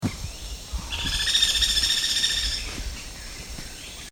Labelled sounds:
Buff-necked Woodpecker (Meiglyptes tukki)
- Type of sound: song
- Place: Danum Valley, Sabah, Borneo, Malaysia